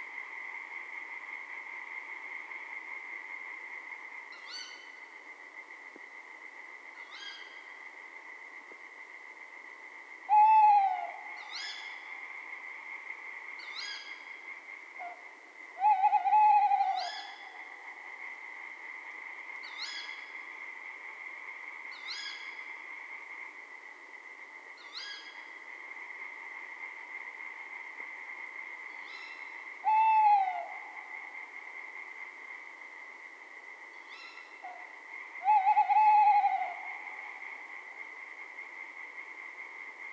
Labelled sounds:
Tawny Owl (Strix aluco)